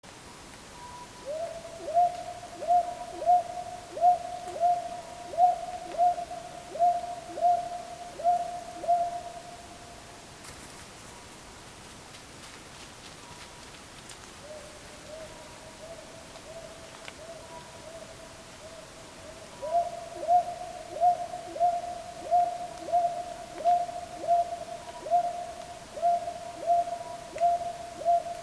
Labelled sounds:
Northern Boobook (Ninox japonica)
- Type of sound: song
- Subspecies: florensis
- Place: Linevichi, gorod Ussuriysk, Primorskiy kray, Russian Federation
- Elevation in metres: 120
- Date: 2015-06-20 02:30